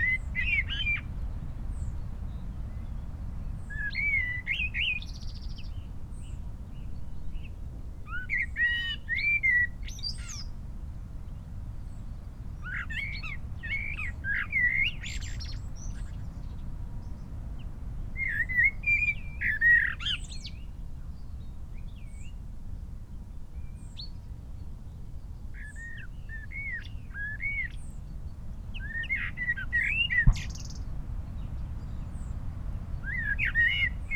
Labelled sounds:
Common Blackbird (Turdus merula)
- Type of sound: song